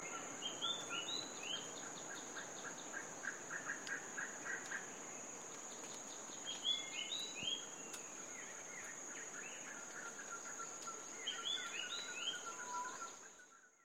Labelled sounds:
Little Grey Greenbul (Eurillas gracilis)
- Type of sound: song
- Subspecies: extrema
- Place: Forêt classée du Mont Tonkoui, Man, Montagnes District, Ivory Coast
- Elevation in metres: 1100
- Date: 2022-01-25 09:00